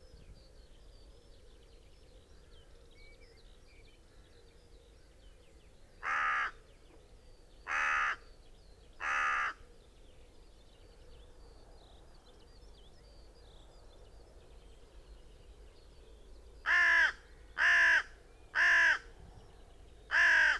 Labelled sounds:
Carrion Crow (Corvus corone)
- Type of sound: call